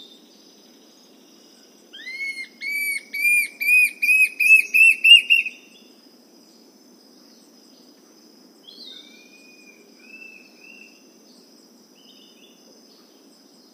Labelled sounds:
Tufted Antshrike (Mackenziaena severa)
- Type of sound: song
- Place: 6km north of Perequê, RJ, Brazil
- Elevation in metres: 20
- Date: 2015-12-10 08:00